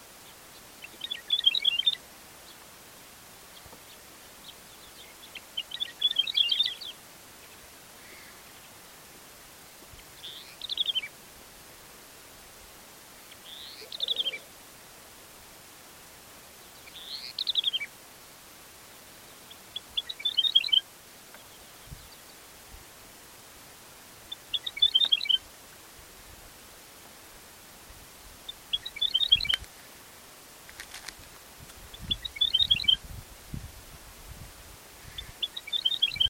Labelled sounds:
Large-billed Lark (Galerida magnirostris)
- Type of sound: call